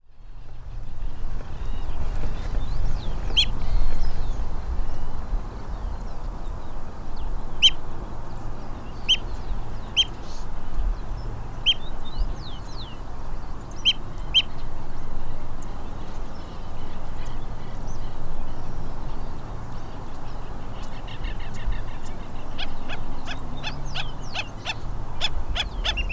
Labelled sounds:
White-backed Stilt (Himantopus melanurus)
- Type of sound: alarm call, call
- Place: Tranque La Cadellada, Batuco, Región Metropolitana, Chile
- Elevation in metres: 500
- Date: 2019-05-18 12:00
- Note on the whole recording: An interesting behavior. A group of "white-backed stilts· stayed grouped and one of then started to emit a one note call. I was recording around 10 meters away. Then, another white-backed stilt fly in front of me doing the classical calls when they are displaying a dissuasive act, like broken wing, etc. Finally all together jump-off away flying